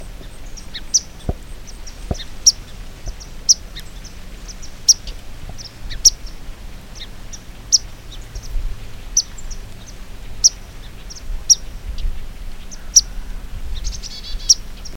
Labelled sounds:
Swamp Sparrow (Melospiza georgiana)
- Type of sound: call
- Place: Eufaula, Barbour County, Alabama, United States
- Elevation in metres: 60
- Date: 2015-11-23 12:00